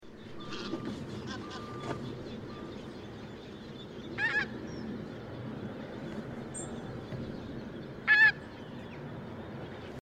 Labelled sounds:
Pink-footed Goose (Anser brachyrhynchus)
- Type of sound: flight call
- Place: Great Britain (near Burnham Overy Staithe), Norfolk, England, United Kingdom
- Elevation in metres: 10
- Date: 2019-10-18 07:30